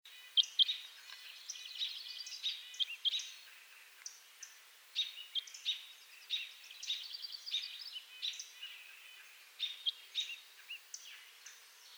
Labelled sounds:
Red Crossbill (Loxia curvirostra)
- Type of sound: flight call
- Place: Twilight Campground, Pinaleno Mountains, Graham County, Arizona, United States
- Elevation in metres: 2200
- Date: 2013-06-30 05:45
- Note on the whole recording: apparently perched (sound not moving), then in flight at the end, the notes shifting from a rather soft "U" to a more typical note shape at the end when in flight; 2nd recording of these birds